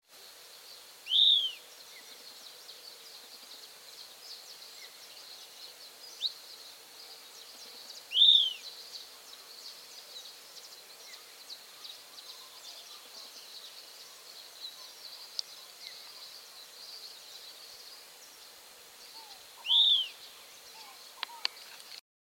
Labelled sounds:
Yellow-bellied Elaenia (Elaenia flavogaster)
- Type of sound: song
- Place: Belo Oriente, Minas Gerais, Brazil
- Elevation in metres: 260
- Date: 2013-11-18 12:00